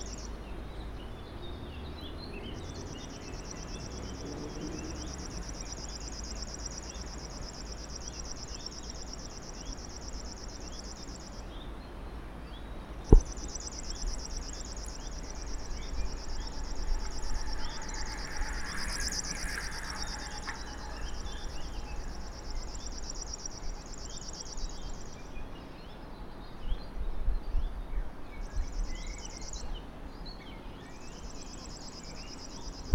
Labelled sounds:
River Warbler (Locustella fluviatilis)
- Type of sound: song